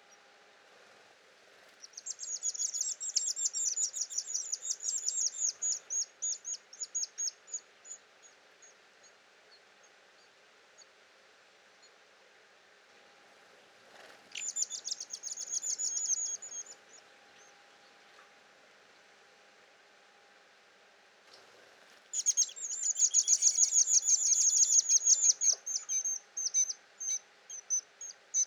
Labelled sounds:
White-throated Dipper (Cinclus cinclus)
- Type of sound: begging call